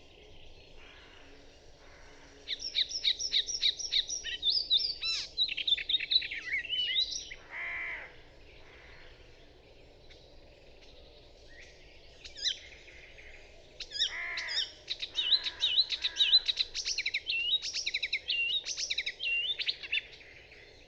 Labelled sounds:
Icterine Warbler (Hippolais icterina)
- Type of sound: song